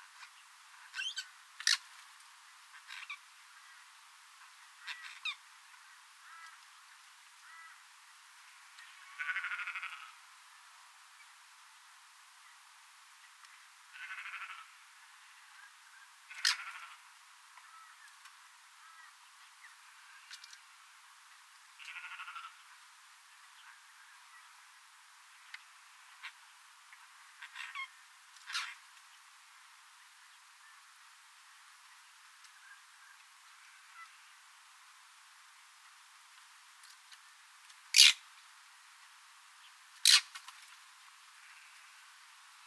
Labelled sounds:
Apostlebird (Struthidea cinerea)
- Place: Coolmunda, Goondiwindi Regional, Queensland, Australia
- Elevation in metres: 320
- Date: 2023-09-29 12:00